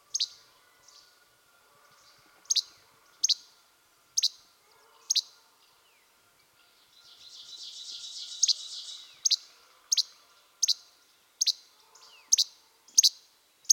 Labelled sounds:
Least Flycatcher (Empidonax minimus)